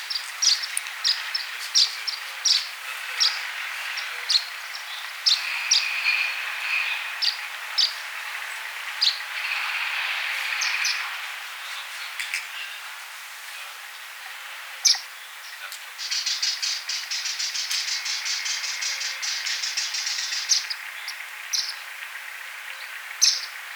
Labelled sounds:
Indian Silverbill (Euodice malabarica)
- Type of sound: alarm call, call
- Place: Cagnes-sur-Mer, Alpes-Maritimes, Provence-Alpes-Côte d'Azur, France
- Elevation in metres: 10
- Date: 2019-04-05 09:00